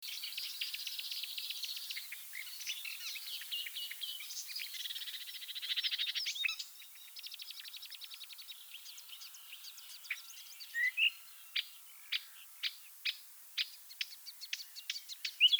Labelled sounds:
Marsh Warbler (Acrocephalus palustris)
- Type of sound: imitation, song
- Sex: male
- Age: adult
- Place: Murnauer Moos, Ramsach W Ähndl, near Murnau am Staffelsee, Garmisch-Partenkirchen, Oberbayern, Bayern, Germany
- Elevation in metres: 600
- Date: 2018-06-15 08:16